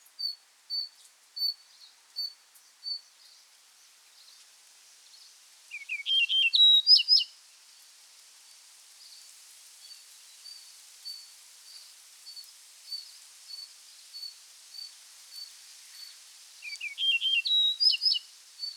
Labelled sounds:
Bluethroat (Luscinia svecica)
- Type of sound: song